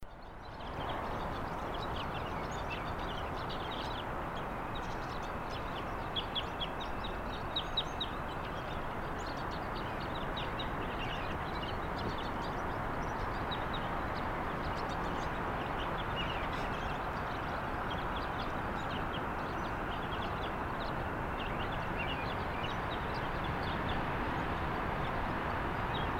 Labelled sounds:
Red Crossbill (Loxia curvirostra)
- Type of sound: call
- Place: Zortman, Blaine County, Montana, United States
- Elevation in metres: 1400
- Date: 2016-04-09 10:19